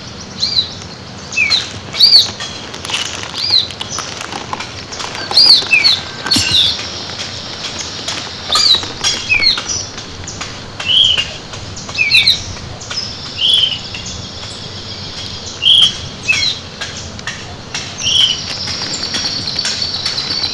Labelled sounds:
Short-crested Flycatcher (Myiarchus ferox)
- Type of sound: song
- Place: Fila De Mariches (near Parroquia La Dolorita), Sucre, Distrito Capital, Venezuela
- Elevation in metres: 1200
- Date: 2024-01-19 09:30